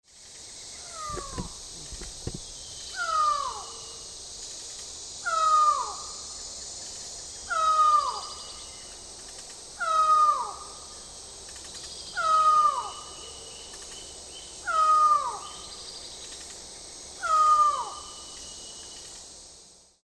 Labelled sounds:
Collared Forest Falcon (Micrastur semitorquatus)
- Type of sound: call, song
- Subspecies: naso
- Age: juvenile
- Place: Carara NP (River trail), Puntarenas, Costa Rica
- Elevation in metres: 20
- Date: 2021-07-19 09:00